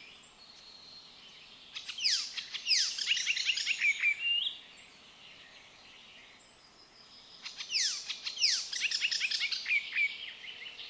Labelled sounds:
Icterine Warbler (Hippolais icterina)
- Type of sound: song